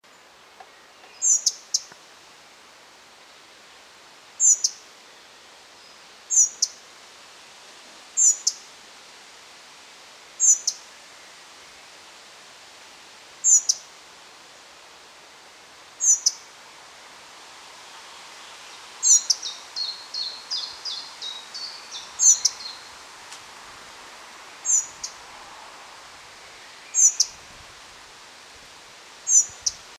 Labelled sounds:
Spotted Flycatcher (Muscicapa striata)
- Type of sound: alarm call
- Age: adult
- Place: D, NW, LEV, Opladen. Imbacher Weg, Garten und Gartenbrachen, Germany
- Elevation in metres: 80
- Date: 2022-06-17 12:40
- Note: Near nesting site